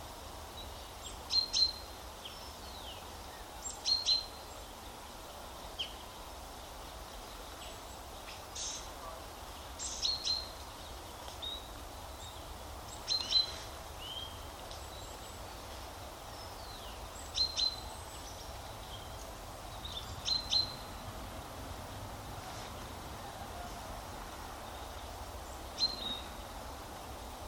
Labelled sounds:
Common Chaffinch (Fringilla coelebs)
- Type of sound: call
- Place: Apúlia (near Fão), Esposende, Braga, Portugal
- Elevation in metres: 10
- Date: 2017-12-23 13:00